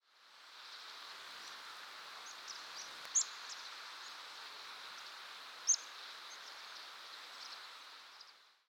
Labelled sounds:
Meadow Pipit (Anthus pratensis)
- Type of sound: flight call
- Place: Landsort, Nynäshamn Municipality, Stockholms län, Sweden
- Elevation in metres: 10
- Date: 2022-09-18 06:30
- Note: Diurnally migrating bird